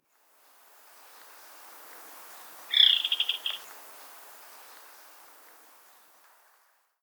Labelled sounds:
Masked Trogon (Trogon personatus)
- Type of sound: call, flight call
- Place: Reserva Rio Blanco, Manizales, Colombia
- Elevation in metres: 2600
- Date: 2022-07-06 09:48